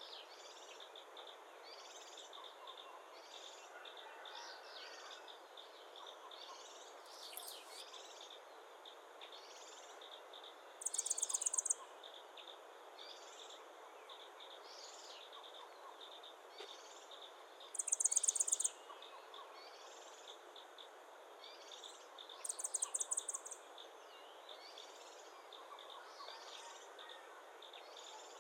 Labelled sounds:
Red Fody (Foudia madagascariensis)
- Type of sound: song